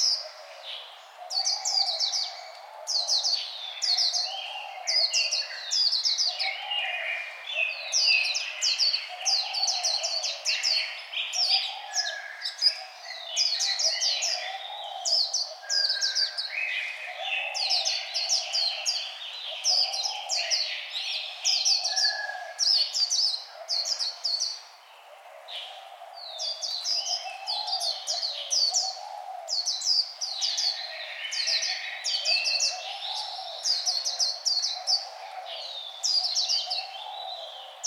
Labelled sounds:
Swinhoe's White-eye (Zosterops simplex)
- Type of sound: dawn song